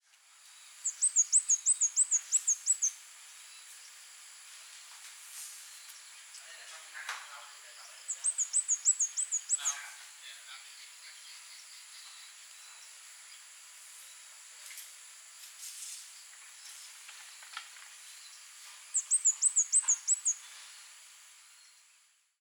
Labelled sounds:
Scarlet-backed Flowerpecker (Dicaeum cruentatum)
- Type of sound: subsong
- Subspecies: cruentatum
- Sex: male
- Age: adult
- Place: Xuân Tân (near Long Khanh), Long Khánh, Dong Nai, Vietnam
- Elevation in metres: 220
- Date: 2022-09-22 17:00